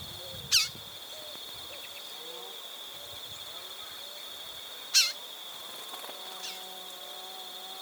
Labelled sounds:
Yellow-billed Cardinal (Paroaria capitata)
- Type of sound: call
- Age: adult
- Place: Parque Nacional de Ilha Grande, São Jorge do Patrocínio, Paraná., Brazil
- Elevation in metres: 380
- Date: 2021-05-18 09:00